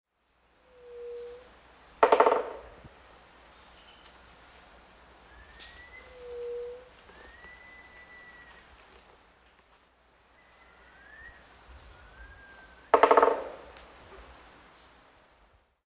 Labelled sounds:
Guayaquil Woodpecker (Campephilus gayaquilensis)
- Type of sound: drum
- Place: Santo Domingo: 'Tinalandia', Ecuador
- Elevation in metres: 800